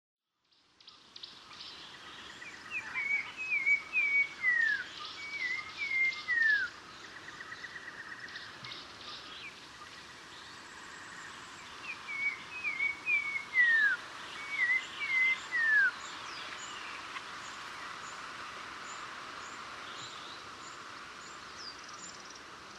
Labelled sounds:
Black-crowned Tchagra (Tchagra senegalus)
- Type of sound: song
- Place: Kurisa Moya, Tzaneen, Limpopo, South Africa
- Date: 2013-02-05 15:00